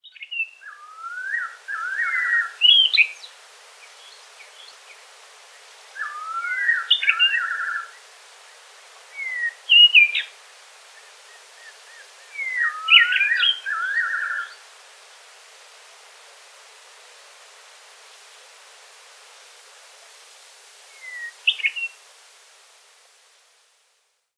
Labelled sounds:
Fiery-necked Nightjar (Caprimulgus pectoralis)
- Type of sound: song
- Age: adult
- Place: JB Marks Local Municipality (near Buffelsvallei), Southern DC, North West, South Africa
- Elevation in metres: 1500
- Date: 2021-07-10 07:00
- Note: Song from thick stand of thorn trees against hillside